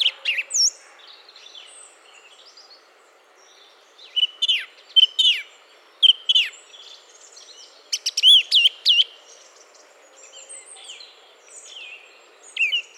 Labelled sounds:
Song Thrush (Turdus philomelos)
- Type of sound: song